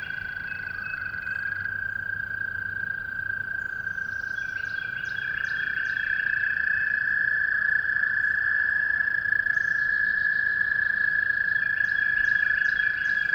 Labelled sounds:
American Toad (Anaxyrus americanus)
- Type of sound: advertisement call
- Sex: male
- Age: adult
- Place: Lake Arrowhead, Page County, Virginia, United States
- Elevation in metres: 340
- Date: 2024-04-10 08:04